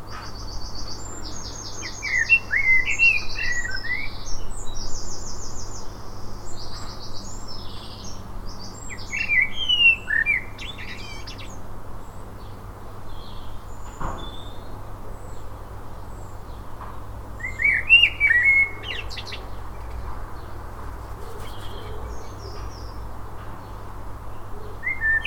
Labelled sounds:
Common Blackbird (Turdus merula)
- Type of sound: song